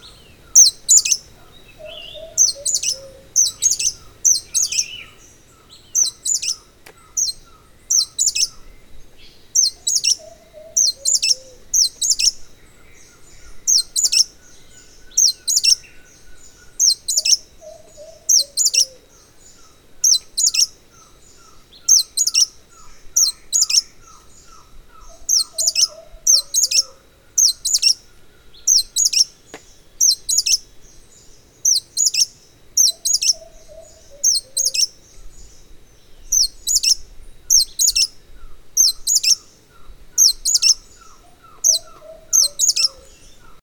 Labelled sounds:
Scale-throated Hermit (Phaethornis eurynome)